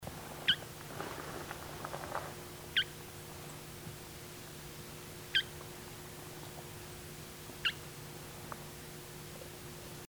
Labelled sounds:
Zimmer's Tapaculo (Scytalopus zimmeri)
- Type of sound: call
- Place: Salta: Finca El Candado, Argentina
- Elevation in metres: 2920
- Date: 2009-03-27 08:45
- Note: Tape ref. B 138-141